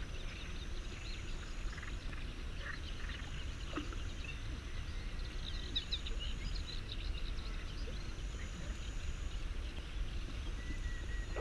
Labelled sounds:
Moustached Warbler (Acrocephalus melanopogon)
- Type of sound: song